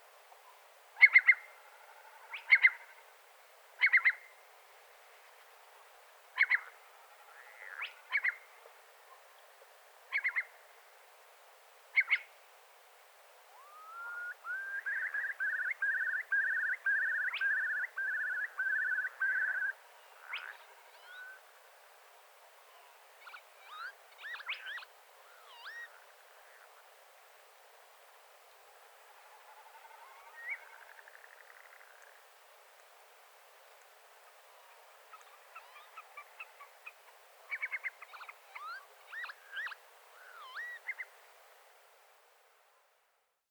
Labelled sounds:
Eurasian Curlew (Numenius arquata)